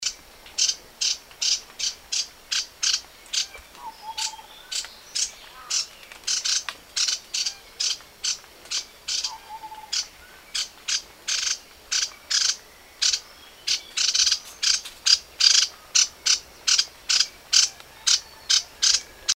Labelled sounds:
Mountain Tailorbird (Phyllergates cucullatus)
- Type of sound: call
- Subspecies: coronatus
- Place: Tea plantation, Golaghat, Assam, India
- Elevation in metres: 80
- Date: 2012-11-25 08:30